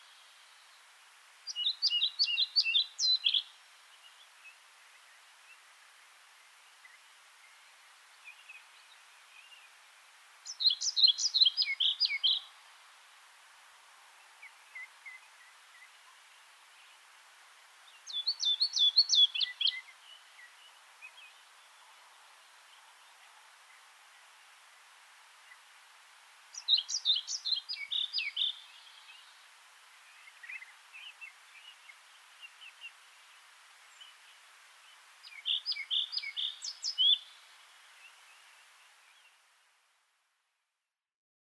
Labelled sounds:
European Pied Flycatcher (Ficedula hypoleuca)
- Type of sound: call